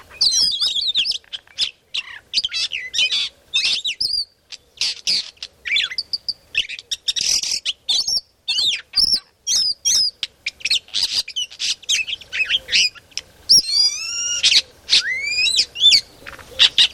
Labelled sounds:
Mocking Cliff Chat (Thamnolaea cinnamomeiventris)
- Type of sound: song